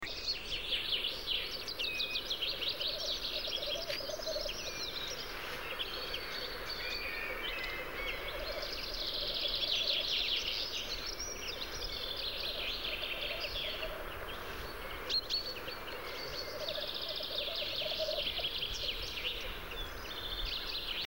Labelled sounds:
Black Grouse (Lyrurus tetrix)
- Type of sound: Song
- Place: Fågelsundet, Uppland, Sweden
- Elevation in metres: 0
- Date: 1992-05-03 10:00